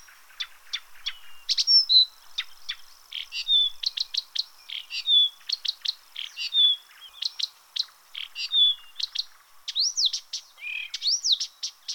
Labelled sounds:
Blyth's Reed Warbler (Acrocephalus dumetorum)